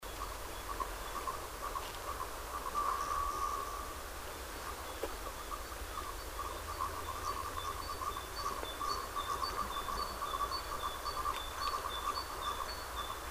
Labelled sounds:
Common Merganser (Mergus merganser)
- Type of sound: call, song
- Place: Nature reserve Wkra River, Poland
- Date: 2012-03-07 18:00
- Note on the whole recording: flock of 12males and 6 females near mouth of small stream with ritch in small fishes - males folowing little disturbed females